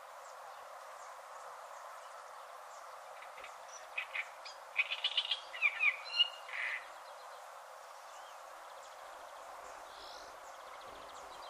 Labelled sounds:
Great Reed Warbler (Acrocephalus arundinaceus)
- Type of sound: song